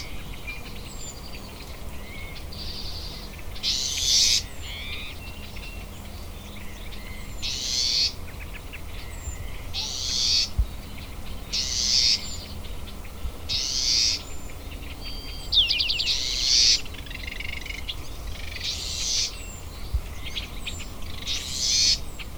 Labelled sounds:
Bewick's Wren (Thryomanes bewickii)